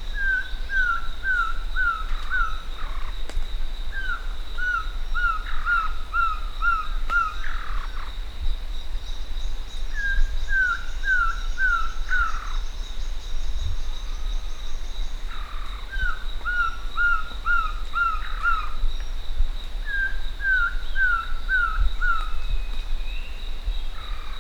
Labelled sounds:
Black-throated Trogon (Trogon rufus)